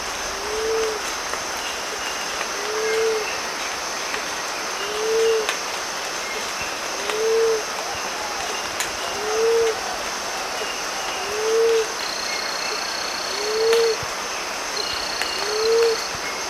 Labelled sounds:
Common Emerald Dove (Chalcophaps indica)
- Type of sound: song
- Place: Kudawa area, Sri Lanka
- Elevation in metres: 360
- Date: 2007-03-03 07:30